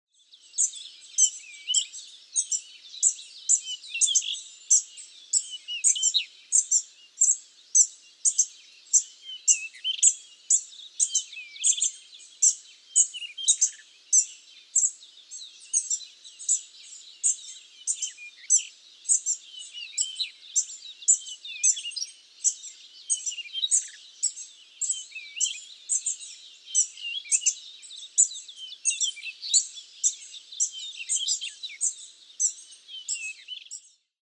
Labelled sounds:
African Dusky Flycatcher (Muscicapa adusta)
- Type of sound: song
- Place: Magamba forest reserve, Tanga, Tanzania
- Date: 2019-11-02 05:20